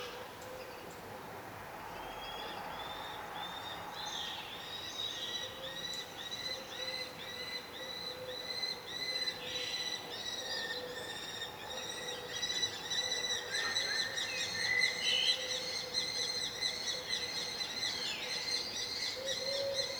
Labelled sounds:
Common Kestrel (Falco tinnunculus)
- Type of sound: song
- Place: Valencia city, Comunidad Valenciana, Spain
- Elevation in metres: 10
- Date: 2020-04-05 07:37